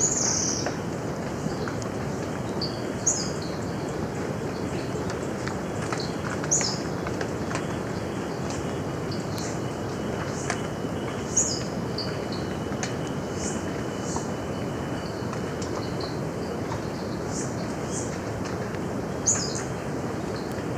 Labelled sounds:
Yellow-bellied Chat-Tyrant (Silvicultrix diadema)
- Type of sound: dawn song
- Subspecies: gratiosa
- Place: Carchi: El Corazón, Reserva Cerro Golondrinas, Ecuador
- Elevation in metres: 2200
- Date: 1996-05-28 05:40